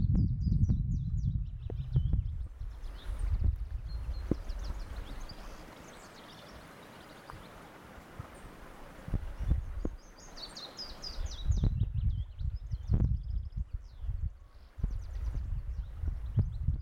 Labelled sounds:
Willow Warbler (Phylloscopus trochilus)
- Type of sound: song
- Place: Cork, County Cork, Ireland
- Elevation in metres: 10
- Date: 2017-04-04 13:00
- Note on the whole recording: Presumed (pure) Willow Warbler heard to give mixed song phrases with elements of Willow Warbler and Common Chiffchaff, but also more typical Willow Warbler strophes, which regrettably weren't recorded. While the singer remained unseen by a friend and myself during the duration of the recording, a bird which phenotypically resembled Willow Warbler was later seen and heard in song not far from here. Of course, the possibility that this second bird was a different individual exists, as does the possibility of hybrid origin, but, apart from some song elements with hints of Common Chiffchaff, nothing truly suggested a hybrid